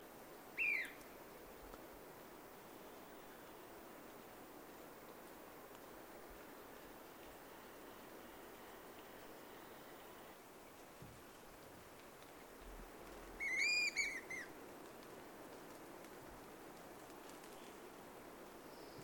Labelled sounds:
Chilean Elaenia (Elaenia chilensis)
- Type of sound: song
- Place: Lago Epuyen, Epuyen, Chubut, Argentina
- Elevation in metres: 320
- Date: 2017-11-05 11:00